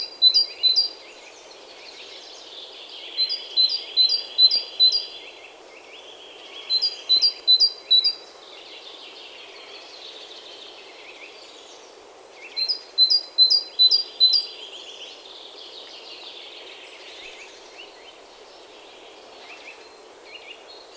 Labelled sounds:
Great Tit (Parus major)
- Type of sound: song
- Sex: male
- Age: adult
- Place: Hall, Brummen, Gelderland, Netherlands
- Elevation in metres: 20
- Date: 2019-02-24 10:00
- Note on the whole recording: Singing in a tree. Distance 4 meter